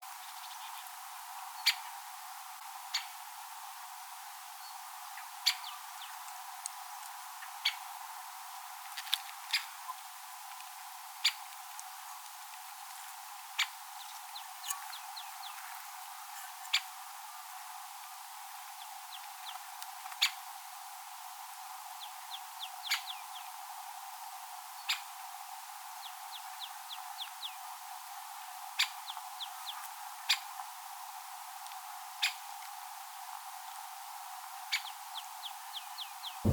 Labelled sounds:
White-winged Woodpecker (Dendrocopos leucopterus)
- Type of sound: call
- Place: Shieli District, Kyzylorda Province, Kazakhstan
- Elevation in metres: 140
- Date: 2014-05-02 07:00